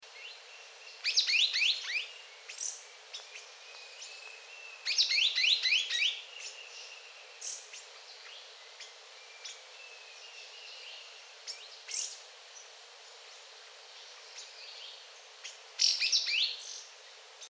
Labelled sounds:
Yellow-green Grosbeak (Caryothraustes canadensis)
- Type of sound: song
- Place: Reserva Ecológica dos Petroleiros, Tinguá, Nova Iguaçu, RJ, Brazil
- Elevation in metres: 80
- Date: 2015-03-29 10:30
- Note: Individual song. Same flock (XC317242)